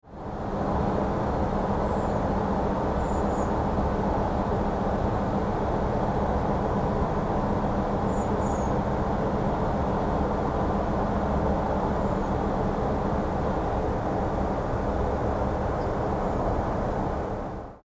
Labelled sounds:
Common Blackbird (Turdus merula)
- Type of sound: flight call
- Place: Loo, Jõelähtme Parish, Harju maakond, Estonia
- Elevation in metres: 40
- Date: 2019-10-14 05:37
- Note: Double call